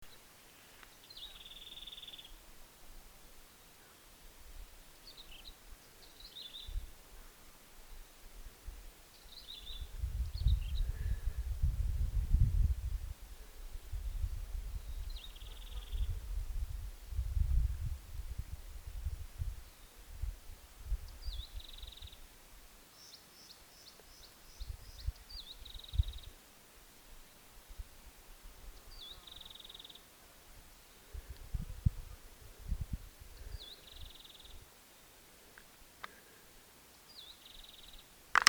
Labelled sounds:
Streaked Scrub Warbler (Scotocerca inquieta)
- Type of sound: song
- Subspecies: buryi
- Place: Abha, Aseer Province, Saudi Arabia
- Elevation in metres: 2600
- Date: 2020-01-04 08:00